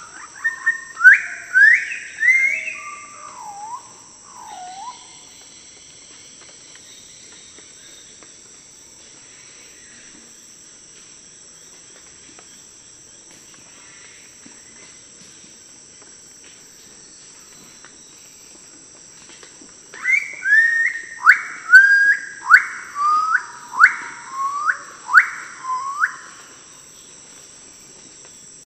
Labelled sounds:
Pale-billed Sicklebill (Drepanornis bruijnii)
- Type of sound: song